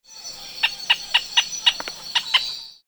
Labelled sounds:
Pinto's Spinetail (Synallaxis infuscata)
- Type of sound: canto
- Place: Mata do Pinto - Us. Serra Grande, Sao Jose da Laje-AL, Alagoas, Brazil
- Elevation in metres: 530
- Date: 2017-06-17 17:05